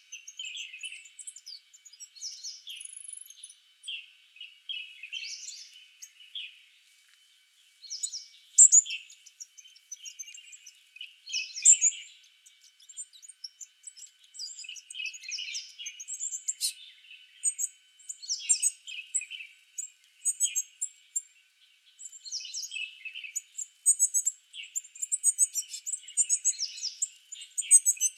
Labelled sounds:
Yellow-bellied Tit (Pardaliparus venustulus)
- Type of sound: song